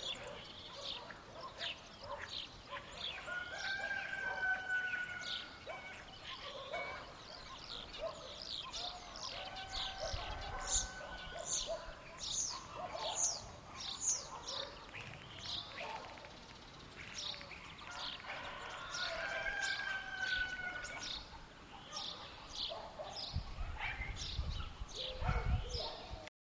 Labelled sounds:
Common Starling (Sturnus vulgaris)
- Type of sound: song